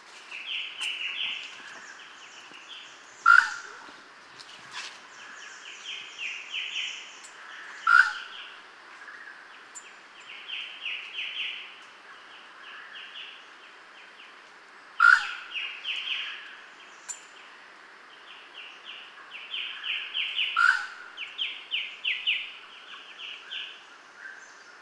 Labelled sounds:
Bornean Treepie (Dendrocitta cinerascens)
- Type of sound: call
- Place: Mount Kinabalu lower slopes, Sabah, Borneo, Malaysia
- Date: 2017-02-04 10:00